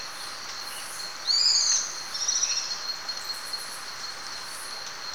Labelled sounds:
Javan Scops Owl (Otus angelinae)
- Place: Mt Sawal, Indonesia
- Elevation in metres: 1400
- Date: 2023-05-07 00:00
- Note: Habitat: submontane forest on a hillslope, not far from stream